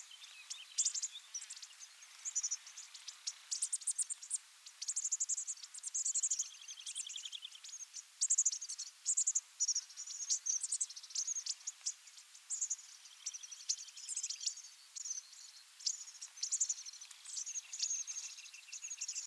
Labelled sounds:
American Bushtit (Psaltriparus minimus)
- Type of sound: call